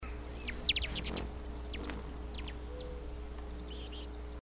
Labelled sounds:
Broad-tailed Hummingbird (Selasphorus platycercus)
- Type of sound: call
- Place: Portal, Arizona, United States
- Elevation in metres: 1400
- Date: 2012-03-31 16:52
- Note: interaction calls of male in feeder environment